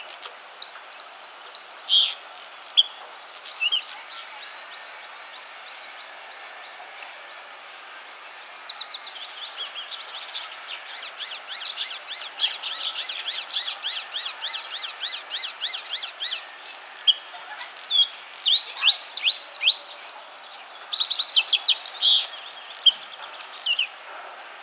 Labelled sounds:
Bluethroat (Luscinia svecica)
- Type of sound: song